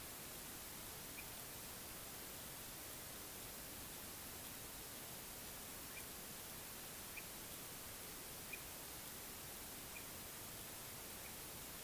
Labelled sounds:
European Bee-eater (Merops apiaster)
- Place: Viana (near A Mezquita), Ourense, Galicia, Spain
- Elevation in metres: 1100
- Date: 2021-05-28 05:00